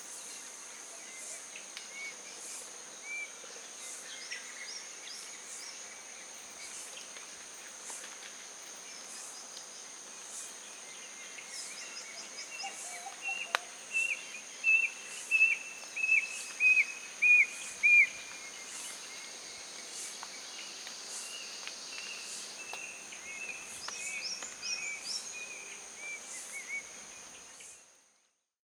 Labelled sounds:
Brush Cuckoo (Cacomantis variolosus)
- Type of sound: song